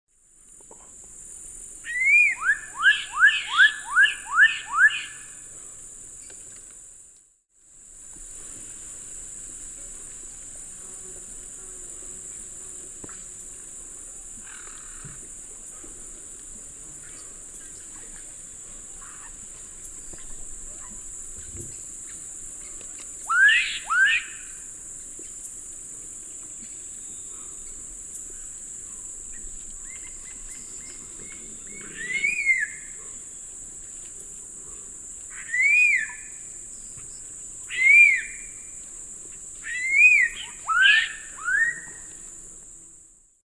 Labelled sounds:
Black-capped Donacobius (Donacobius atricapilla)
- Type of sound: call, duet
- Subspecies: nigrodorsalis
- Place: Orellana: Laguna Añangu ('Napo Wildlife Center'), s-bank Río Napo, Ecuador
- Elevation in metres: 225